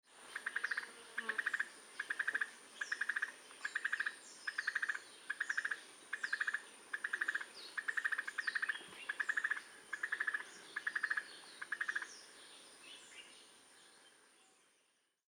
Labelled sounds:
Speckled Tinkerbird (Pogoniulus scolopaceus)
- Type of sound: song
- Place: Kakum NP, Ghana
- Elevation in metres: 140
- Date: 2017-11-06 10:53